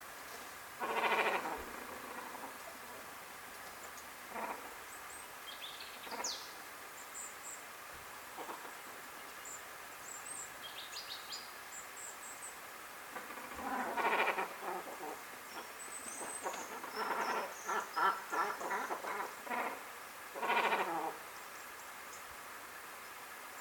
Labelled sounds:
Great Cormorant (Phalacrocorax carbo)
- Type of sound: call
- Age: adult
- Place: Alto Guadalquivir (near La Huelga), Córdoba, Andalucía, Spain
- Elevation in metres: 140
- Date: 2022-11-02
- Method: in the hand
- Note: riñas de un pequeño grupo acomodándose para dormir en un árbol seco. Hábitat consistente en un embalse con carrizos en las orillas y bosque de pinos y eucaliptos alrededor